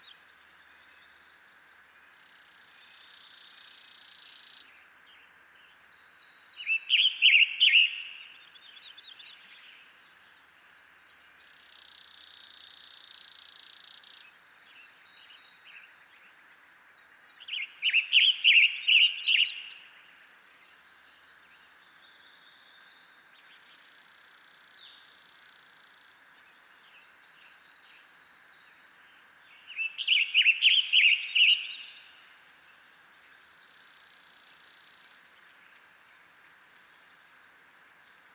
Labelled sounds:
Western Tanager (Piranga ludoviciana)
- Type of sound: song